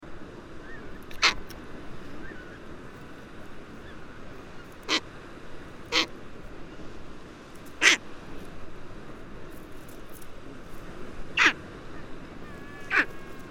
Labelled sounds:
Chilean Skua (Stercorarius chilensis)
- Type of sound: call
- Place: Isla Martillo, Estancia Haberton, Tierra del Fuego, Argentina
- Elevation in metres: 0
- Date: 2011-11-02 16:45
- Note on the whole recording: natural vocalization; calls from one of a pair at extremely close range. Heavy wind noise in the background